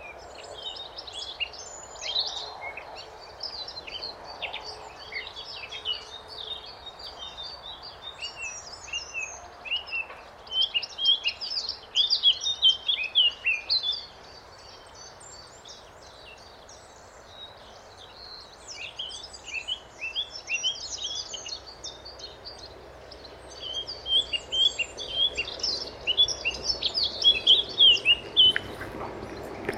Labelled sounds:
Eurasian Blackcap (Sylvia atricapilla)
- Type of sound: song